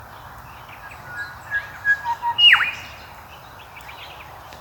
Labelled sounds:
Grey Shrikethrush (Colluricincla harmonica)
- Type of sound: song
- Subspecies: harmonica
- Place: Aspley, Brisbane City, Queensland, Australia
- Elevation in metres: 30
- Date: 2020-10-04 07:44